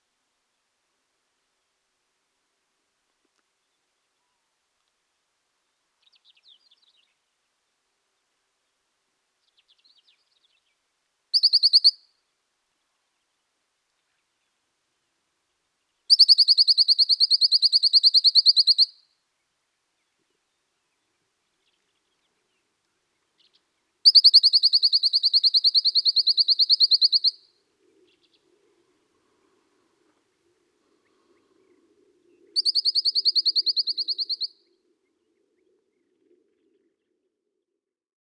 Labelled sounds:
Pleske's Ground Jay (Podoces pleskei)
- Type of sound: song